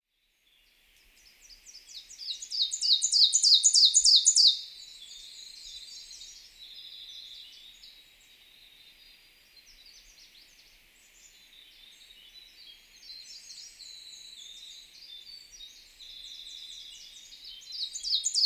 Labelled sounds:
Ovenbird (Seiurus aurocapilla)
- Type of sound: song
- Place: Baie Sainte Marguerite, Saguenay, Quebec, Canada
- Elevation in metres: 30
- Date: 2007-05-24 07:25